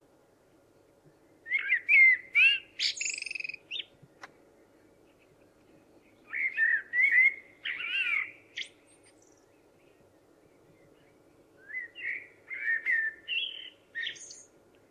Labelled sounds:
Common Blackbird (Turdus merula)
- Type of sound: song
- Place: Gotland, Gotlands län, Sweden
- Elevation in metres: 60
- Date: 2015-04-06 19:30